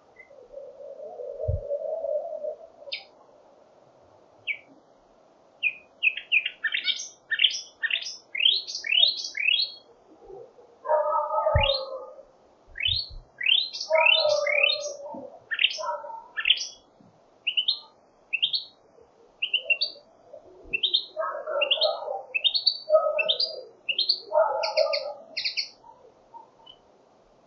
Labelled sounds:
Blyth's Reed Warbler (Acrocephalus dumetorum)
- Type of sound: song